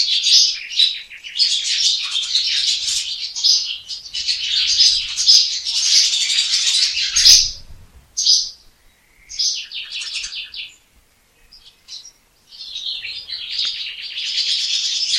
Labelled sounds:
Barn Swallow (Hirundo rustica)